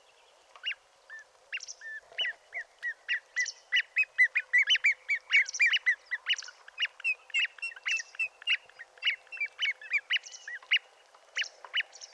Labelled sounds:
Common Redshank (Tringa totanus)
- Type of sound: call, song, mating calls
- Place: Straumsbukta, Norway
- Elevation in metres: 2
- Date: 2014-05-10 06:00